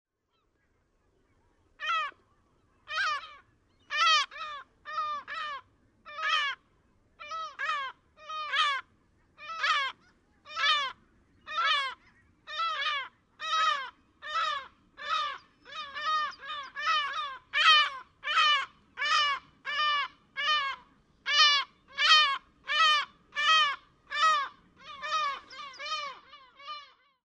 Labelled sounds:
Lesser Black-backed Gull (Larus fuscus)
- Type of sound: call
- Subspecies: intermedius
- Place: Båstad, Skåne län, Sweden
- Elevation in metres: 0
- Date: 2016-03-24 12:00
- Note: Two adults calling in flight